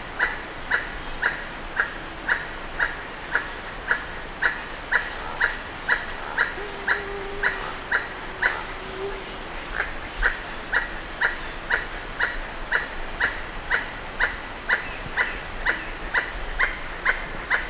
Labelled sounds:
Grey-throated Toucanet (Aulacorhynchus griseigularis)